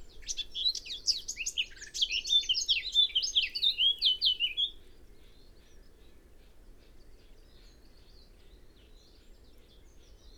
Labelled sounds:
Eurasian Blackcap (Sylvia atricapilla)
- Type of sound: song